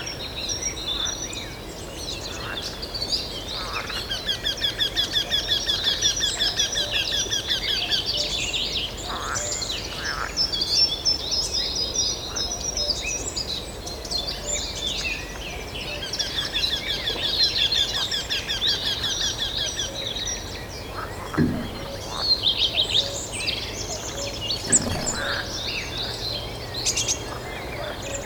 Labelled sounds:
Eurasian Wryneck (Jynx torquilla)
- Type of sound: song